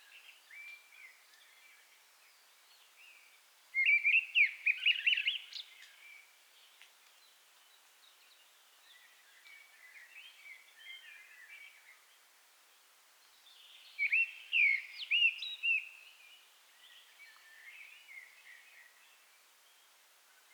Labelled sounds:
Common Blackbird (Turdus merula)
- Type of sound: song